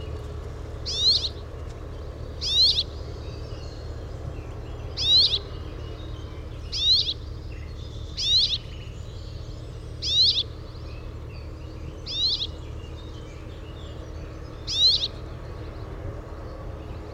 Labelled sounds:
Rock Sparrow (Petronia petronia)
- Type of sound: call